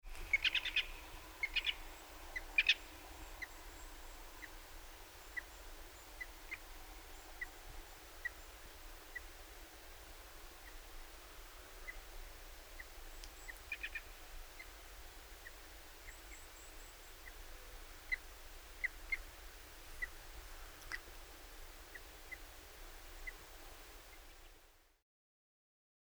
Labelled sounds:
Grey-headed Woodpecker (Picus canus)
- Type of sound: call
- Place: Gmina Janowo, nidzicki, warmińsko-mazurskie, Poland
- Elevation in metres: 140
- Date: 2018-10-06 17:30